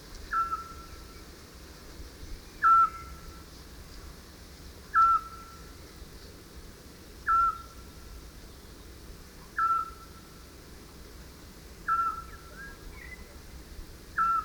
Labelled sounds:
Eurasian Scops Owl (Otus scops)
- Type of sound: song